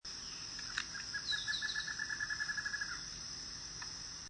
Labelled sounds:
Lined Antshrike (Thamnophilus tenuepunctatus)
- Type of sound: call
- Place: Wildsumaco, 5km NW Guagua Sumaco, Napo, Ecuador
- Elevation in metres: 1400
- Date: 2018-05-30 12:30
- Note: Any help on identification would be great, thanks